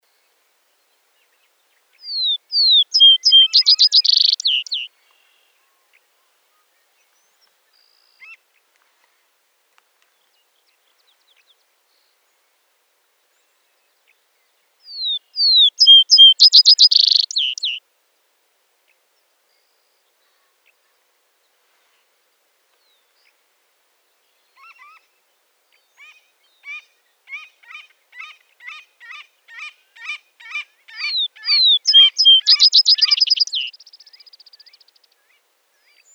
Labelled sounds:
Vesper Sparrow (Pooecetes gramineus)
- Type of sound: song
- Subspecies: confinis
- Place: Bowdoin National Wildlife Refuge, Phillips Co., Montana, United States
- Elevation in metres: 600
- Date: 2014-06-06 07:12
- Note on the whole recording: singing from isolated small shrub in short-grass prairie